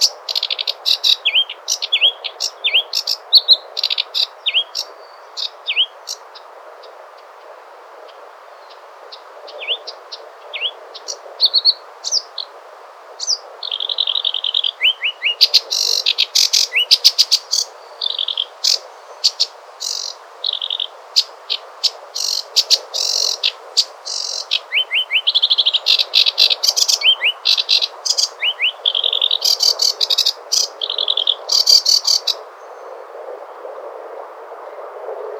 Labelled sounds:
Sedge Warbler (Acrocephalus schoenobaenus)
- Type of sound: song